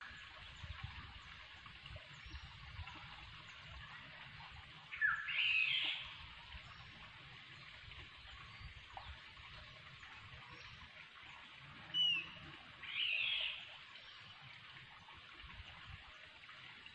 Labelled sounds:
Black-headed Oriole (Oriolus larvatus)
- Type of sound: call
- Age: adult
- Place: Mandegee farm, oloitoktok, Kenya
- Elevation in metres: 1500
- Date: 2020-12-07 8:33
- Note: 2call types